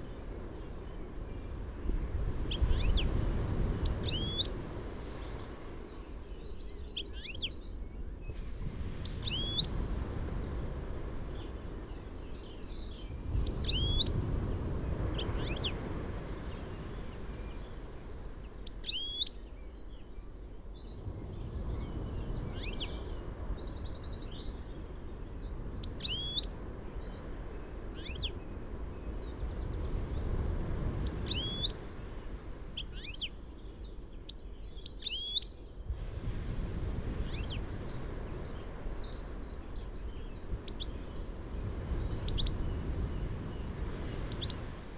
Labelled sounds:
European Goldfinch (Carduelis carduelis)